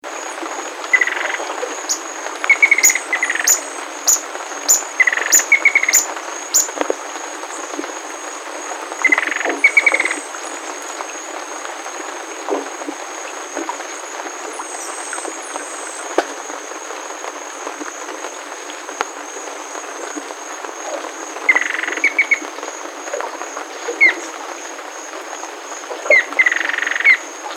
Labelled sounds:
Black-and-white Antbird (Myrmochanes hemileucus)
- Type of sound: call, song
- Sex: female, male
- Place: Careiro da Várzea, Amazonas, Brazil
- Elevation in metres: 10
- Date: 2014-05-04 08:00